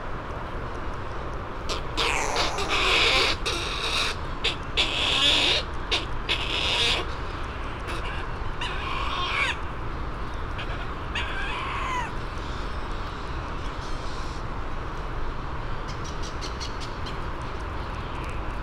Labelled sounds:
Bonin Petrel (Pterodroma hypoleuca)